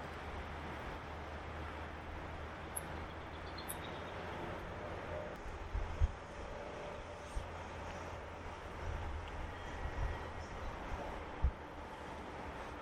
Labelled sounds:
Lesser Whitethroat (Curruca curruca)
- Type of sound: song